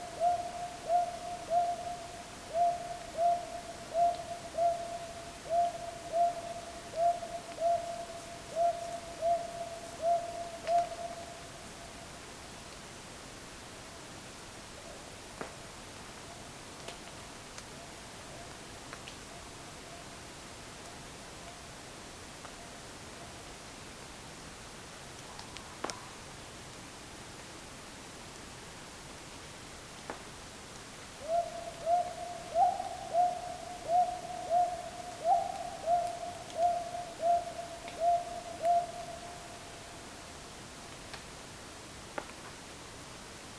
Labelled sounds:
Northern Boobook (Ninox japonica)
- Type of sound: song